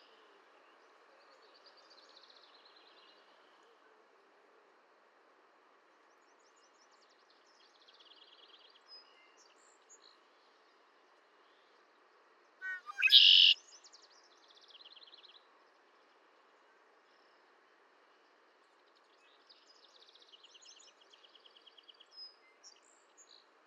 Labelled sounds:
Red-winged Blackbird (Agelaius phoeniceus)